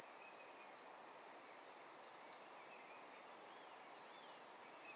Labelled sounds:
Goldcrest (Regulus regulus)
- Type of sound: call
- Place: Stolowe Mts NP (near Radków), Kłodzko County, Lower Silesian Voivodeship, Poland
- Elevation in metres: 500
- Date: 2024-03-01 07:00